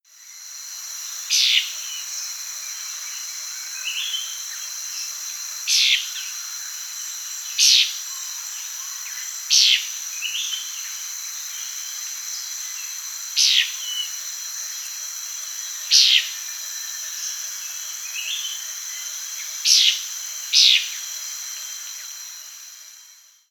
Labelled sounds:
Moustached Babbler (Malacopteron magnirostre)
- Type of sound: alarm call, call
- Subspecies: cinereocapilla
- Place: Sarawak; Sri Aman Division, Batang Ai National Park, Lubang Baya field station, Malaysia
- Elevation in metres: 150
- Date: 2017-09-29 08:30
- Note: harsh calls; ridgeline above river in primary forest Field Number: SWK2017 JRS 30